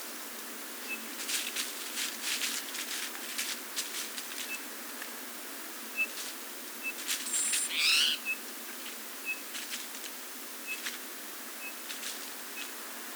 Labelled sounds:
Spotted Towhee (Pipilo maculatus)
- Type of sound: call